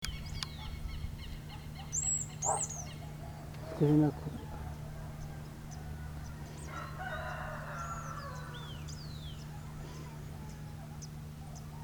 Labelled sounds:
Tawny-rumped Tyrannulet (Phyllomyias uropygialis)
- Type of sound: song
- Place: Andes, San Pedro de los Milagros, Antioquia, Colombia
- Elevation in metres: 2600
- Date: 2019-05-02 07:00